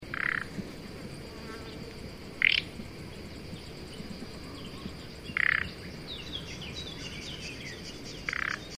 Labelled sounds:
Common Nightingale (Luscinia megarhynchos)
- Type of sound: call
- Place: Barranc d'Algendar, Menorca, Illes Balears, Spain
- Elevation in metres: 100
- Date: 2012-07-27 18:48